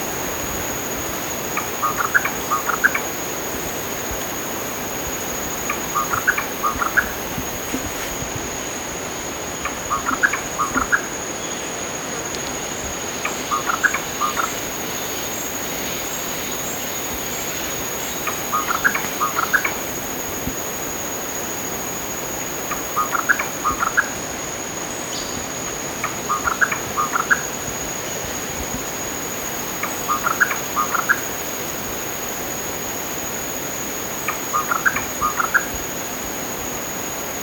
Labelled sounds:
Song Wren (Cyphorhinus phaeocephalus)
- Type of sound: subsong